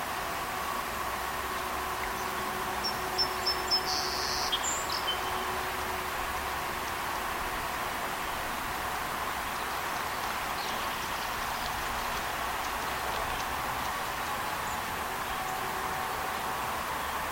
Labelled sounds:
Song Sparrow (Melospiza melodia)
- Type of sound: song
- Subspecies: melodia
- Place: Yard, Croton, New York, United States
- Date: 2015-04-06 11:00